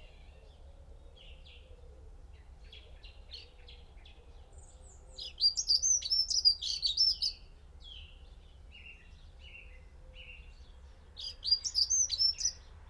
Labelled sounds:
Dunnock (Prunella modularis)
- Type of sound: song